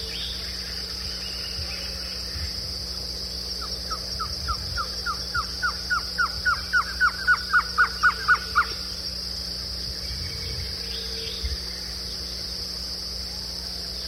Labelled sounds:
Blue-crowned Trogon (Trogon curucui)
- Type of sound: song